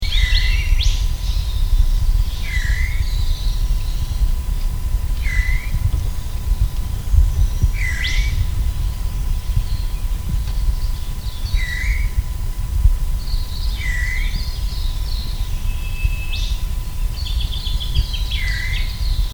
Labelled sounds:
Satin Bowerbird (Ptilonorhynchus violaceus)
- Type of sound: call
- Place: Wingan Inlet Campground, East Gippsland Shire, Victoria, Australia
- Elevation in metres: 30
- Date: 2007-10-23 08:00